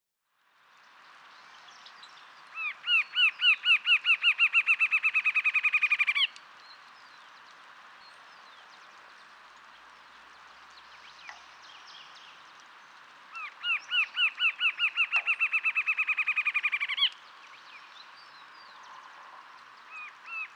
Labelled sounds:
Rufous-capped Antshrike (Thamnophilus ruficapillus)
- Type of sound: song
- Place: Cuesta de Obispo road, Salta, Argentina
- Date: 2013-10-15 10:00